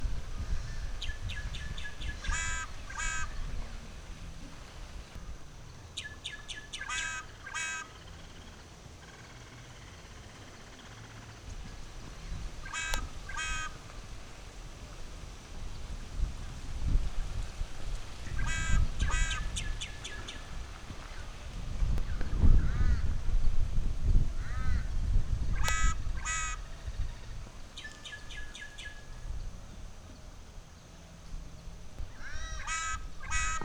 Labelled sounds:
Cuban Blackbird (Ptiloxena atroviolacea)
- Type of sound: song
- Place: Rancho La Belén, Najasa, Camagüey, Cuba
- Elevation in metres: 130
- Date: 2018-02-28 18:00